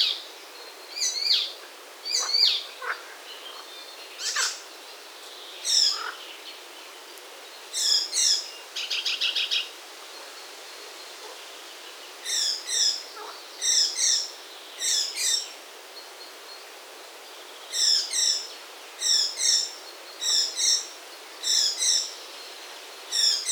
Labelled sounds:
Icterine Warbler (Hippolais icterina)
- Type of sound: song